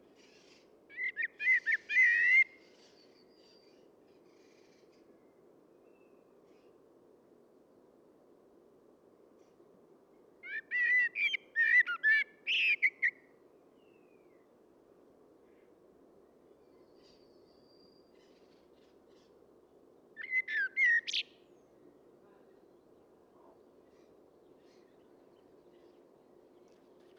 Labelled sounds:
Common Blackbird (Turdus merula)
- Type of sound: song